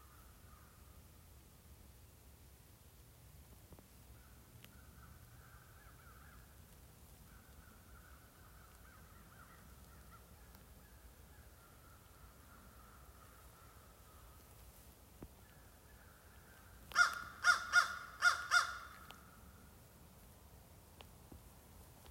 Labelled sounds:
American Crow (Corvus brachyrhynchos)
- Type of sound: call